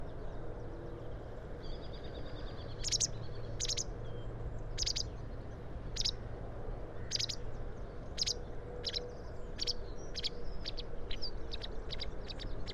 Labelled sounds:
White Wagtail (Motacilla alba)
- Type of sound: Appeasement display
- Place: Glendoyne, Wexford, County Wexford, Ireland
- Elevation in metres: 30
- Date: 2022-11-03 08:30